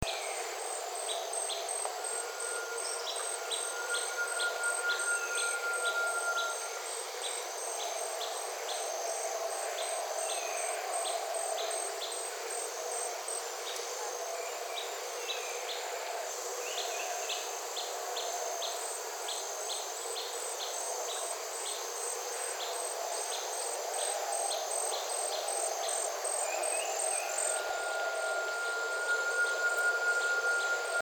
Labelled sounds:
Brazilian Tinamou (Crypturellus strigulosus)
- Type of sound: song
- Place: Parauapebas, Para, Brazil
- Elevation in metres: 440
- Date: 2011-08-27 11:00